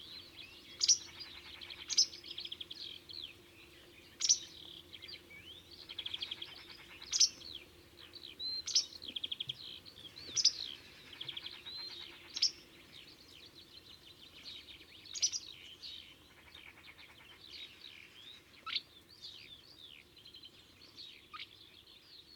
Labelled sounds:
White Wagtail (Motacilla alba)
- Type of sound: call